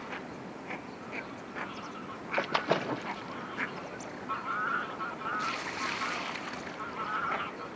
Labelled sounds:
Red-breasted Merganser (Mergus serrator)
- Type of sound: call, flight call
- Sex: female, male
- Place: Wallnau Waterfowl Reserve - Fehmarn, Schleswig-Holstein, Germany
- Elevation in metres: 0
- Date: 2017-04-21 06:00
- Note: a pair of Red-breasted Mergansers approaching while giving calls in flight, the watering of both birds can be heard and another identical call giving thereafter (audible above the greylags' calls)